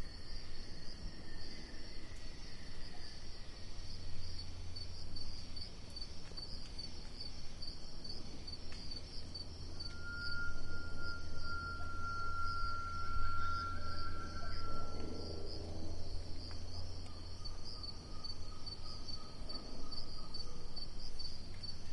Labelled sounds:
Brazilian Tinamou (Crypturellus strigulosus)
- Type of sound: song